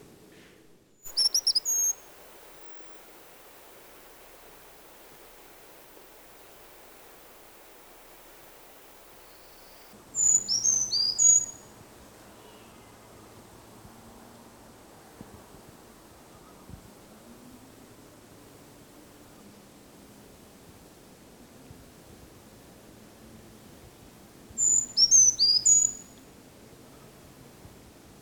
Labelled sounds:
Brown Creeper (Certhia americana)
- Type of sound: song